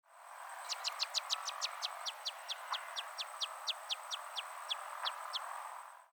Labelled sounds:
Long-tailed Widowbird (Euplectes progne)
- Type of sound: song
- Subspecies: delamerei
- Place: Kinangop Plateau, Nyandarua County, Kenya
- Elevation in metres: 2700
- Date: 2018-11-19 06:30